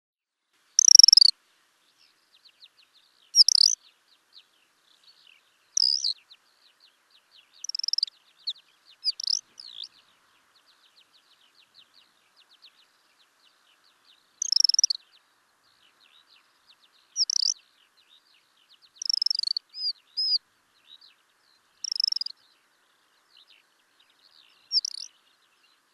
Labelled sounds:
Oriental Skylark (Alauda gulgula)
- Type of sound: call
- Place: Forested valley around Dulan, Qinghai, China
- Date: 2019-07-08 12:30